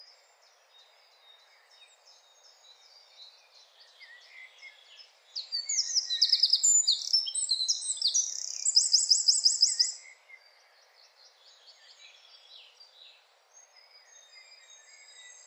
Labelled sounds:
Eurasian Wren (Troglodytes troglodytes)
- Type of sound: song
- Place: Königs Wusterhausen, Tiergarten (near Königs Wusterhausen), Brandenburg, Germany
- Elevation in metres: 40
- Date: 2020-05-01 05:27